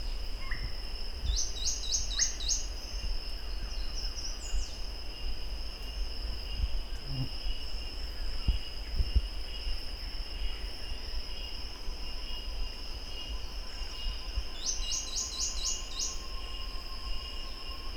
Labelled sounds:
Plain Xenops (Xenops minutus)
- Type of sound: song
- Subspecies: minutus
- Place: Parque Nacional Iguazu: Sendero Macuco, Argentina
- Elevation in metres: 190
- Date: 2022-12-06 08:35